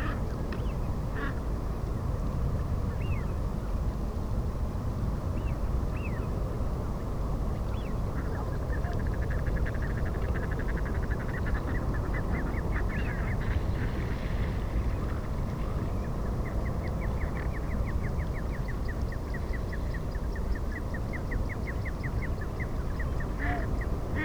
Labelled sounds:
Common Shelduck (Tadorna tadorna)
- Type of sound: call